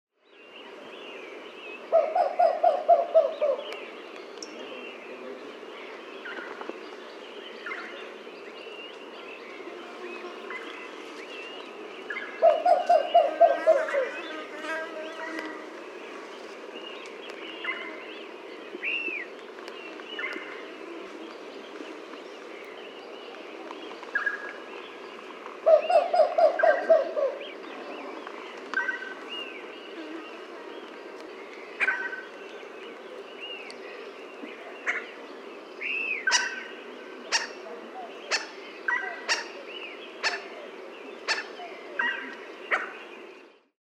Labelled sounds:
White-throated Tapaculo (Scelorchilus albicollis)
- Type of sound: call, song
- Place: Parque Nacional La Campana, Sector Cajón, V Región, Chile
- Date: 2018-12-09 09:00